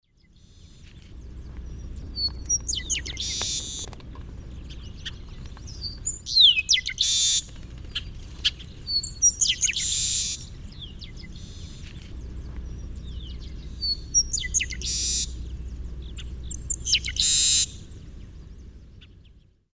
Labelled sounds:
Peruvian Meadowlark (Leistes bellicosus)
- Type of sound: call, song
- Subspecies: bellicosa
- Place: Guayas: "Ecuasal", near Salinas, Santa Elena Peninsula, Ecuador
- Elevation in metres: 10
- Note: Moore et al. 2013: Bird Sounds of Ecuador DVD Several birds. Edited